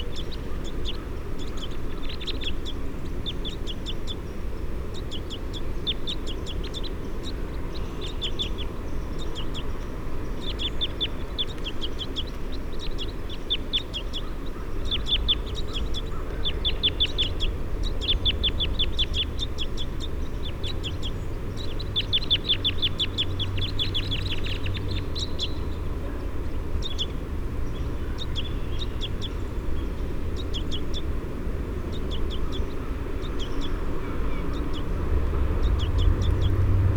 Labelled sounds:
Red Crossbill (Loxia curvirostra)
- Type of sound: call